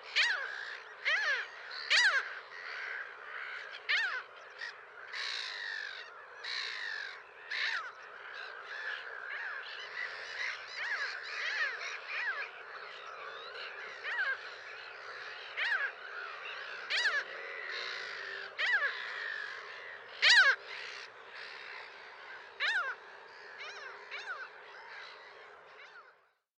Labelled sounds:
Mediterranean Gull (Ichthyaetus melanocephalus)
- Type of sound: call